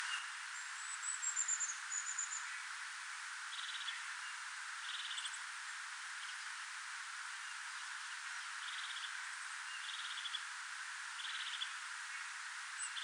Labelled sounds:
European Crested Tit (Lophophanes cristatus)
- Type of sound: song
- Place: Augsburg, Haunstetten-Ost, Siebentischwald, Germany
- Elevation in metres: 500
- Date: 2015-12-29 15:30
- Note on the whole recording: in mixed forest -- sound was trapped >> Reg. regulus: "quiet contact calls" >> Gar. glandarius: "Rätschen"